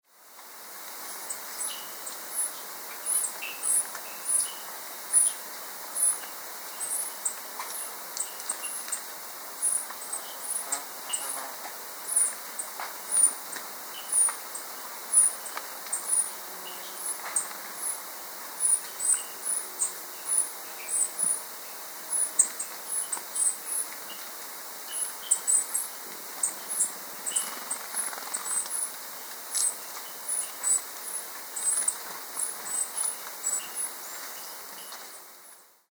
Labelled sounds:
Golden-crowned Tanager (Iridosornis rufivertex)
- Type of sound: begging call, call
- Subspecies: rufivertex
- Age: adult, juvenile
- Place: Esmeraldas: Cayapachupa, Cordillera de Toisán, Cotacachi-Cayapas Ecological Reserve, Ecuador
- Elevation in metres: 3100